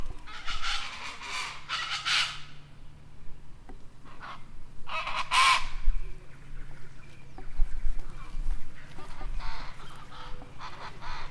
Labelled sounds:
Chaco Chachalaca (Ortalis canicollis)
- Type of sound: song
- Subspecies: pantanalensis
- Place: Pouso Alegre, Mato Grosso, Brazil
- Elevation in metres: 120
- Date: 2017-07-20 07:40